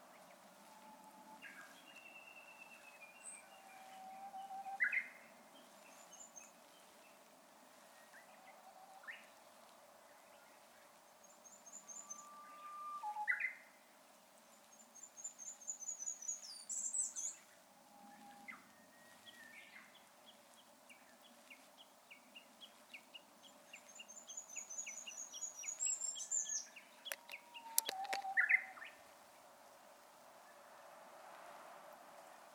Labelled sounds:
Goldcrest (Regulus regulus)
- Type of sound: song